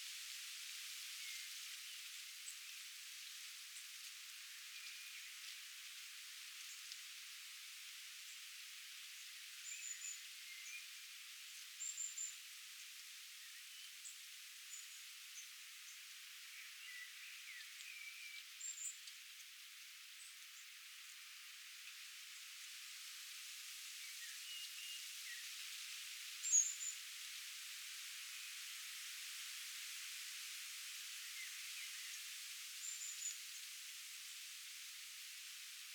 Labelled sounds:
Long-tailed Tit (Aegithalos caudatus)
- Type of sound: call